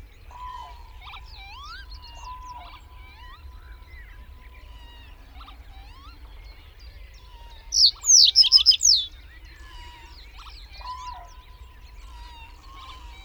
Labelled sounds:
Common Reed Bunting (Emberiza schoeniclus)
- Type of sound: song